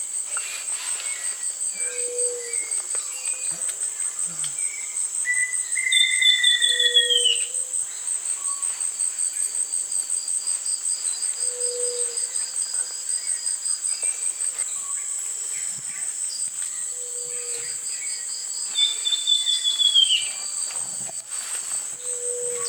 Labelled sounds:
Southern Chestnut-tailed Antbird (Sciaphylax hemimelaena)
- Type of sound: song